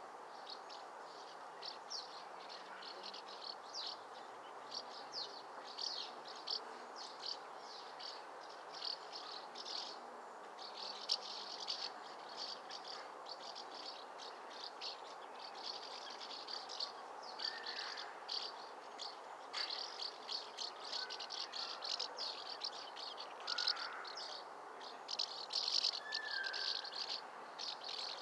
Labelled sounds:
Common House Martin (Delichon urbicum)
- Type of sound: flight call